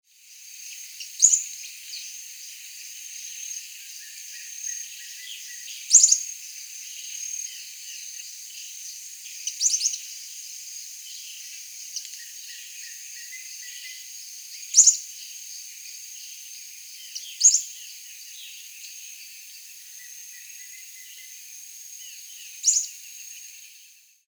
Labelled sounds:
Sao Paulo Tyrannulet (Phylloscartes paulista)
- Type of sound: call
- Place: Ocampos, San Rafael, Itapua, Paraguay
- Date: 2001-10-19